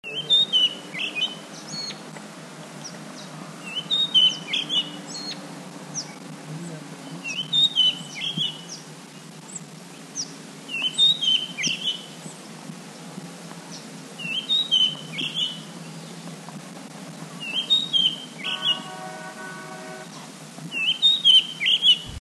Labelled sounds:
Chiguanco Thrush (Turdus chiguanco)
- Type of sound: song
- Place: Chuquisaca: N. of Tarabuco, Bolivia
- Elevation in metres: 3350
- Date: 1995-08-03
- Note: Ref: NK CVB 426-435